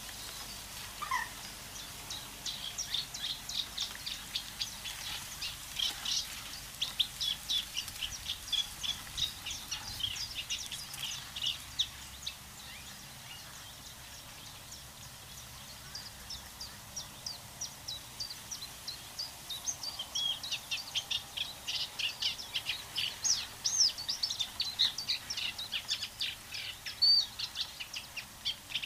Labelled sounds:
African Reed Warbler (Acrocephalus baeticatus)
- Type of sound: song